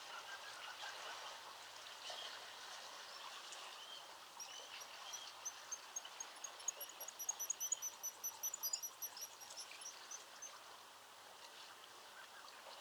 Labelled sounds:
Black Guillemot (Cepphus grylle)